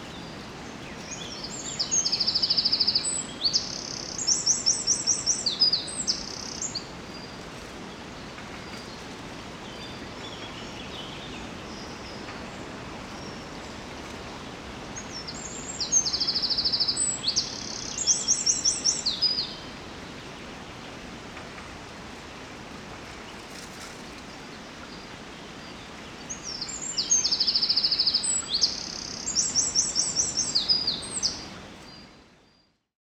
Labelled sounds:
Eurasian Wren (Troglodytes troglodytes)
- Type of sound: song